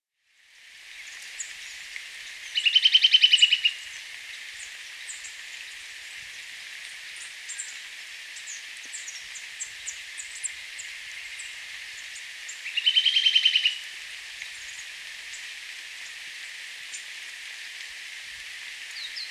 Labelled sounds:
Tschudi's Woodcreeper (Xiphorhynchus chunchotambo)
- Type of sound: song
- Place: Abra Patricia road, San Martín, Peru
- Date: 2008-01-05 10:20
- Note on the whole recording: ID certainty 80%. (Archiv. tape 526 side A track 170 seq. A)